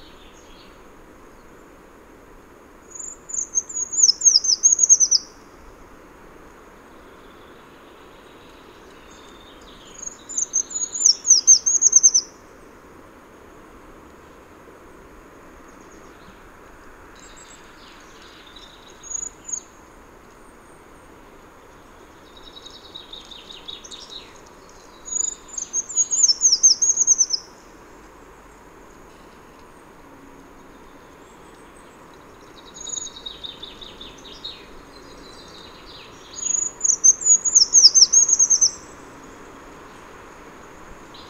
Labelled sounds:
Eurasian Treecreeper (Certhia familiaris)
- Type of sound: song